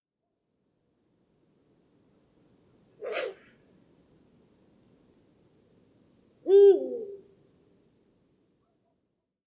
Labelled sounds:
Eurasian Eagle-Owl (Bubo bubo)
- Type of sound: female song, song, male & female song
- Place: Tarragonès (near Salou), Tarragona, Catalunya, Spain
- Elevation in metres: 0
- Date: 2020-01-12 1:15